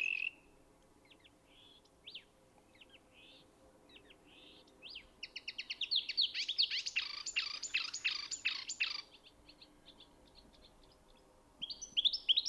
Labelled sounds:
Marsh Warbler (Acrocephalus palustris)
- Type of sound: song